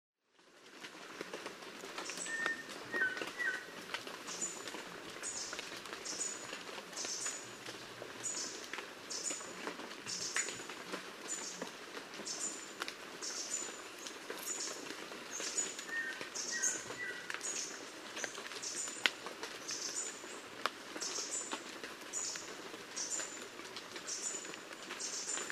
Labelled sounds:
White-bellied Antpitta (Grallaria hypoleuca)
- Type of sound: song
- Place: Piedra del Amor, Huila, Colombia
- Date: 2021-11-16 06:30
- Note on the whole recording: In the rain